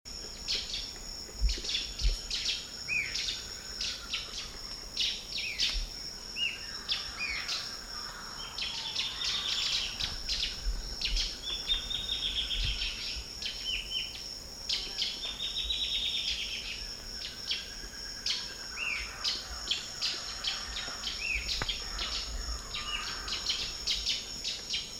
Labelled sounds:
Black-chinned Antbird (Hypocnemoides melanopogon)